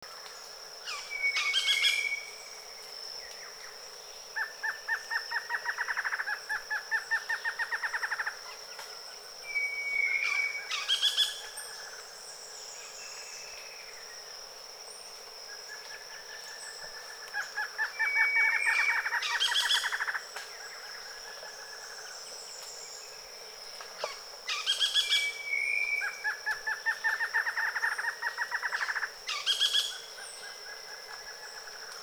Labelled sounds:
White-eared Parakeet (Pyrrhura leucotis)
- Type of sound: song
- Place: Taquara - Belmonte, Bahia, Brazil
- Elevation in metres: 220
- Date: 2018-08-09 06:00